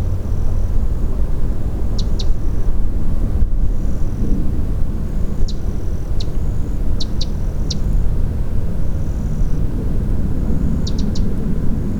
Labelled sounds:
Sedge Wren (Cistothorus stellaris)
- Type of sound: call